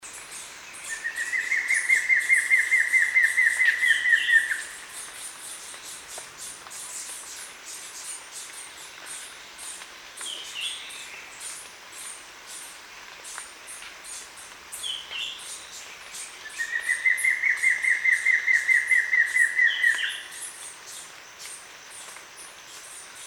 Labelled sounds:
Giant Antshrike (Batara cinerea)
- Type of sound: song
- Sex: male
- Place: Teresópolis. Três Picos State Park. Fazenda Jacarandá, Brazil
- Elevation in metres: 1400
- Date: 2008-11-11 09:51